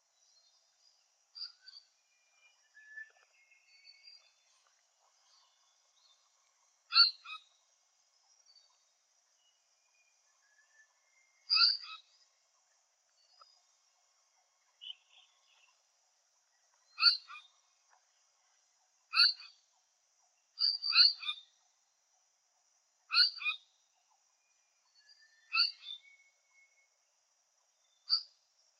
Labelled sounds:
Blyth's Paradise Flycatcher (Terpsiphone affinis)
- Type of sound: call